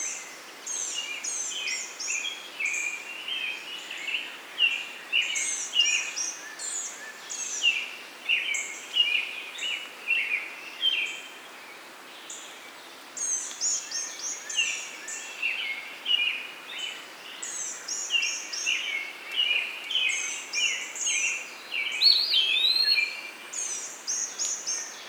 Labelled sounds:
Blue-grey Gnatcatcher (Polioptila caerulea)
- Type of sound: call